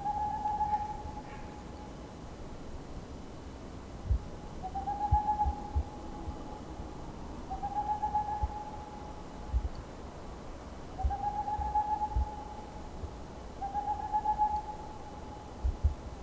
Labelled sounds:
Boreal Owl (Aegolius funereus)
- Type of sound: song